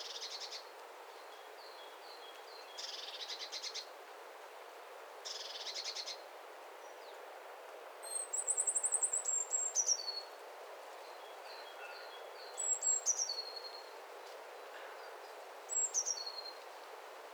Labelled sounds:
Eurasian Blue Tit (Cyanistes caeruleus)